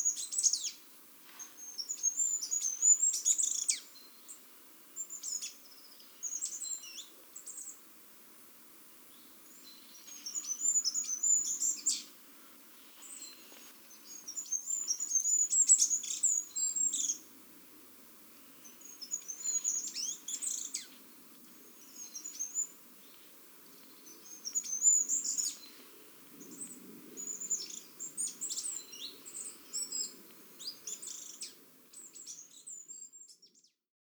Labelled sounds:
Goldcrest (Regulus regulus)
- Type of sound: song